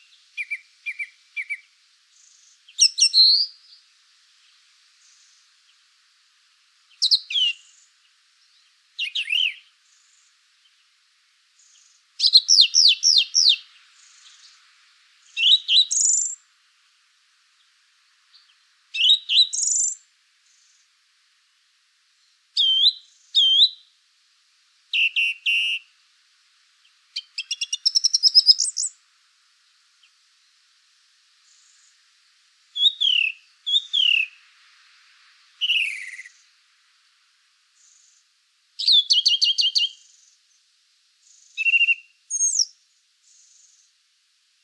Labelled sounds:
Song Thrush (Turdus philomelos)
- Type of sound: song